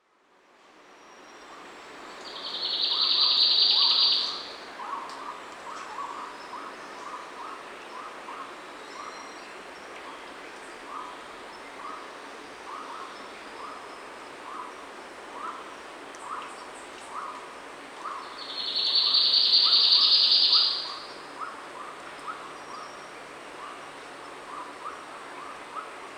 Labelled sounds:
Hume's Treecreeper (Certhia manipurensis)
- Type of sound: song
- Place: Doi Pha Hom Pok National Park (Doi Lang East), Thailand
- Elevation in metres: 1800
- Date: 2016-03-05 08:30